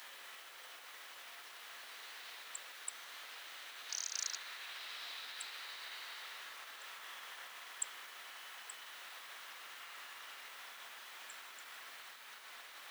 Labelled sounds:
Mistle Thrush (Turdus viscivorus)
- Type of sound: nocturnal flight call
- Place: Plaça Vila VNG - Catalunya, Spain
- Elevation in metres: 20
- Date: 2022-10-29 07:30